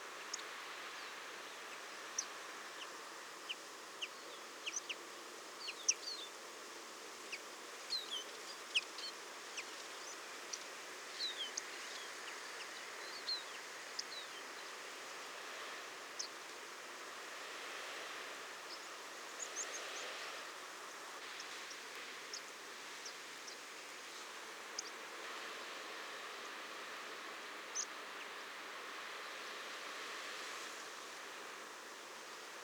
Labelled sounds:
Yellowhammer (Emberiza citrinella)
- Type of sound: call, flight call, various calls
- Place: National Nature Reserve of the Somme (near Saint-Quentin-en-Tourmont), Somme, Hauts-de-France, France
- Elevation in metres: 10
- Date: 2022-10-22 09:00